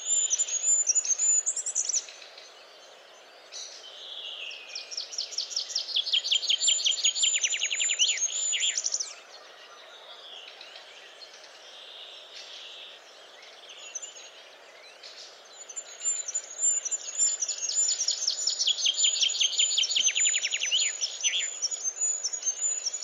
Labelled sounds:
Goldcrest (Regulus regulus)
- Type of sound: song